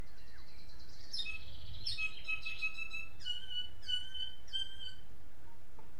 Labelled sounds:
North Island Saddleback (Philesturnus rufusater)
- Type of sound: call
- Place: Wellington, Wellington City, Wellington, New Zealand
- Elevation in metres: 190
- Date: 2015-11-21 13:00